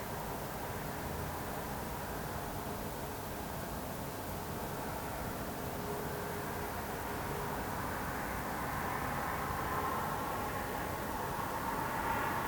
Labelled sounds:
Eurasian Eagle-Owl (Bubo bubo)
- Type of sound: song